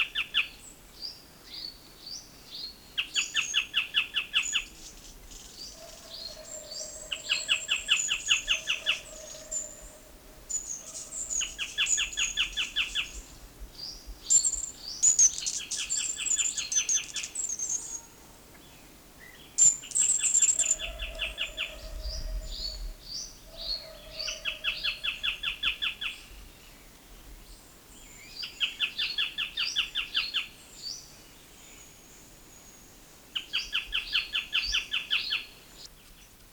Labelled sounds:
Green-backed Firecrown (Sephanoides sephaniodes)
- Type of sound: call
- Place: Puyehue National Park, about 10 km from Argentine border, Chile
- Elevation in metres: 1100
- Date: 2003-01-28
- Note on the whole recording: Previously published on AVoCet as AV7908. Certainty: 100%. ID determined by: not specifically indicated; recordist normally sees birds recorded and indicates if any question. GPS: estimate from Google Earth. digitized from cassette